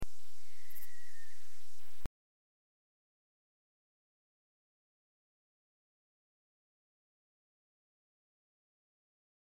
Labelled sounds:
Western Barn Owl (Tyto alba)
- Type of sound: song
- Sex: male
- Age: adult
- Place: Ouzouer-sur-Loire, Loiret, Centre-Val de Loire, France
- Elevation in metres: 140
- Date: 2019-10-18 02:30